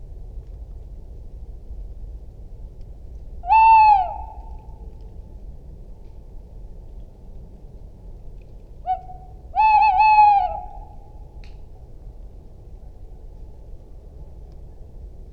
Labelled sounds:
Tawny Owl (Strix aluco)
- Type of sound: song